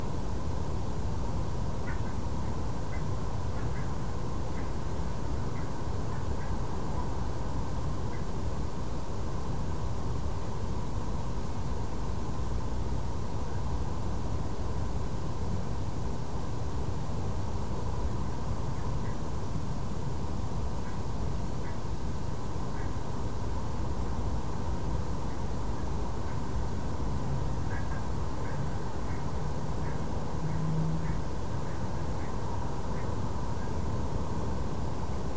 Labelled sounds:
Barnacle Goose (Branta leucopsis)
- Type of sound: nocturnal flight call
- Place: Amersfoort, Graaf Janlaan, Utrecht, Netherlands
- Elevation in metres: 10
- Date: 2019-03-24 23:20